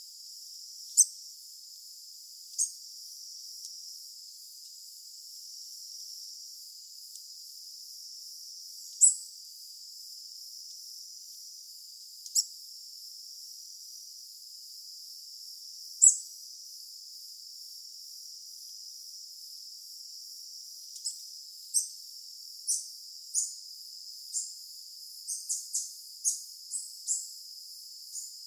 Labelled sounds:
Bay-headed Tanager (Tangara gyrola)
- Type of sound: call
- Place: Plataforma, San Martin, Peru
- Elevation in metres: 1600
- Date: 2015-06-26 08:00